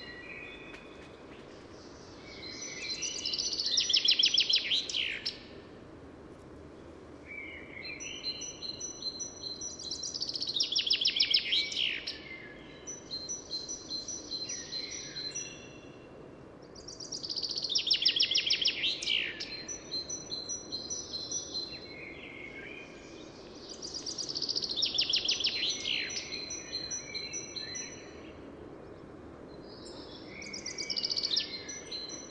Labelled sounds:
Common Chaffinch (Fringilla coelebs)
- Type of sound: song